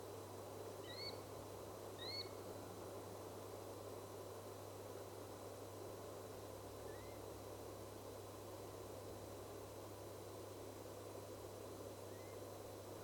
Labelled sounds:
Little Grebe (Tachybaptus ruficollis)
- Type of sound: flight call, nocturnal flight call
- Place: Coudray, Mayenne, Pays de la Loire, France
- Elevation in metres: 70
- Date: 2021-03-30 23:30